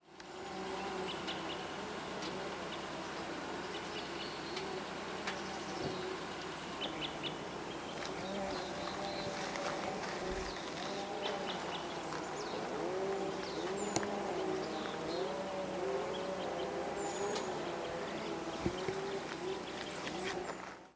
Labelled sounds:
Cassia Crossbill (Loxia sinesciuris)
- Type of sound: flight call
- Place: Diamondfield Jack Campground, Cassia County, Idaho, United States
- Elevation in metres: 2100
- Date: 2018-07-27 9:00
- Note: natural vocalization of 9 flying birds